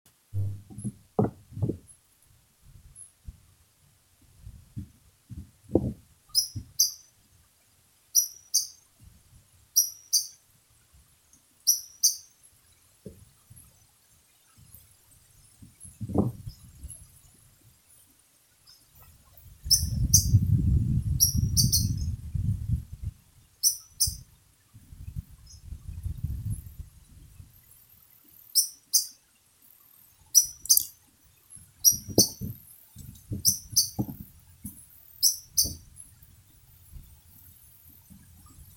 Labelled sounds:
Yellow-lored Tody-Flycatcher (Todirostrum poliocephalum)
- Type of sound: call
- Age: adult
- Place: Cananéia, São Paulo, Brazil
- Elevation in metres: 30
- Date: 2020-03-24 11:34
- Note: One bird in a guava tree